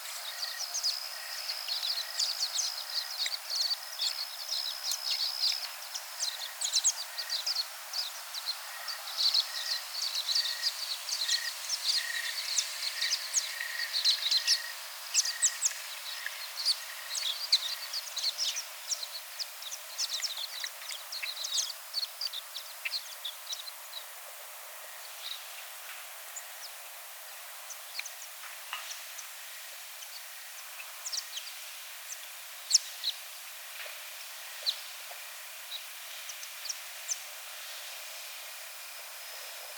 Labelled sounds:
Buff-bellied Pipit (Anthus rubescens)
- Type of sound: call
- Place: Columbia NWR, Frog Creek Trailhead, Grant County, Washington, United States
- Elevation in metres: 280
- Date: 2017-09-22 15:30
- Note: Large flock of birds feeding in a dry marsh area in the middle of dry scrub habitat